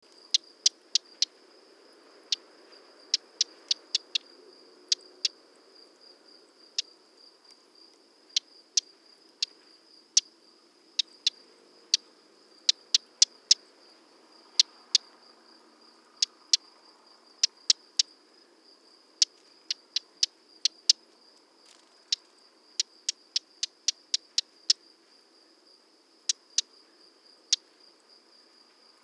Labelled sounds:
Subalpine Warbler (Sylvia cantillans)
- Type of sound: call
- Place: Vachères, Alpes-de-Haute-Provence, Provence-Alpes-Côte d'Azur, France
- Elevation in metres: 800
- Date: 2017-04-29 16:30